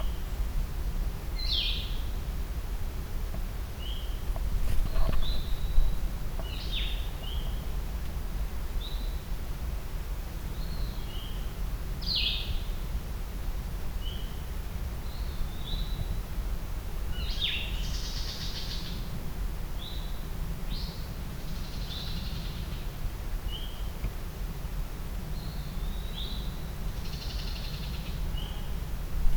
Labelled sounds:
Blue-headed Vireo (Vireo solitarius)
- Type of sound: call, song
- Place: Tellico Plains, Monroe County, North Carolina, United States
- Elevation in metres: 1500
- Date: 2016-08-06 09:00